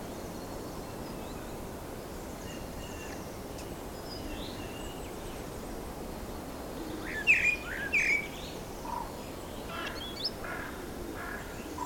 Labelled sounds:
Common Starling (Sturnus vulgaris)